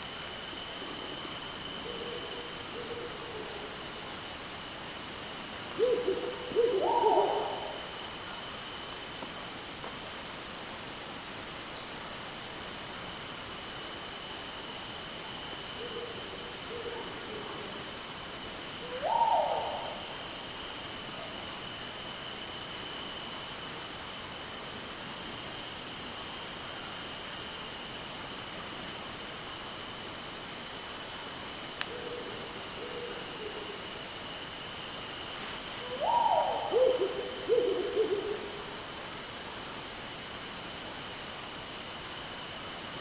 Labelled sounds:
African Wood Owl (Strix woodfordii)
- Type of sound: call